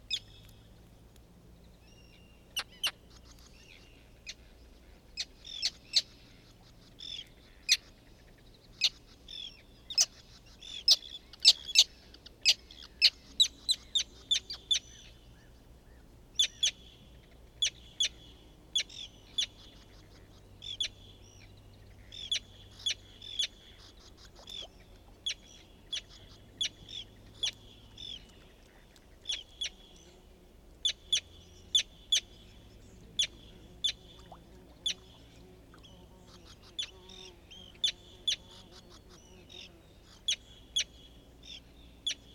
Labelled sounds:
Arctic Tern (Sterna paradisaea)